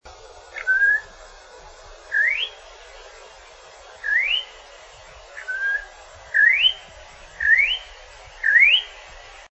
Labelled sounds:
Campo Troupial (Icterus jamacaii)
- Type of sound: song
- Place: Fazenda Vargem Dourada, Francisco Sá, Minas Gerais, Brazil
- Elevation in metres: 650
- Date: 2001-07-18 09:00
- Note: Song a Campo Troupial, sex unknown, near dry river bed